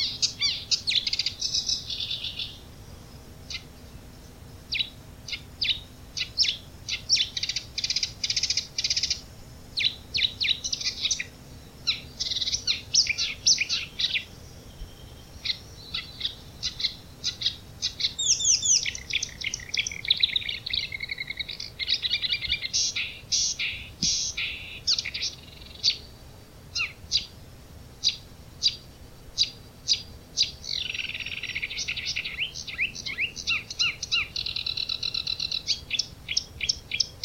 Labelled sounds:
Marsh Warbler (Acrocephalus palustris)
- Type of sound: song